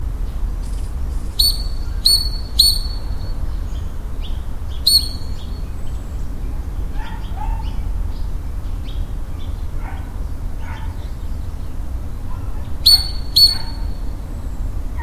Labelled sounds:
Great-tailed Grackle (Quiscalus mexicanus)
- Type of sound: call
- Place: Mx, Distrito Federal, Lomas de Bezares, Calle Colina, Mexico
- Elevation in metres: 2400
- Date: 2014-06-07 08:00